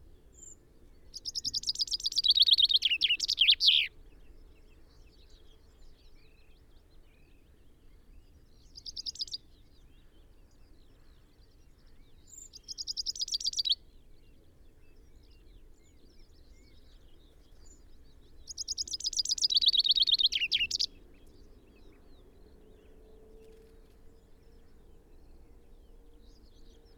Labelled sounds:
Common Chaffinch (Fringilla coelebs)